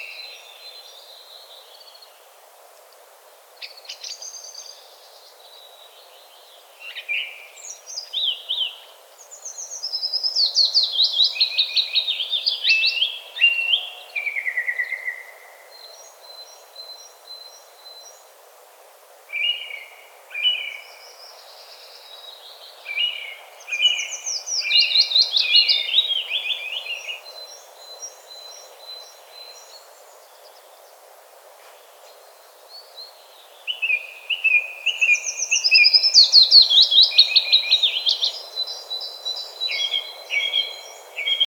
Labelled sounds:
Song Thrush (Turdus philomelos)
- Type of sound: song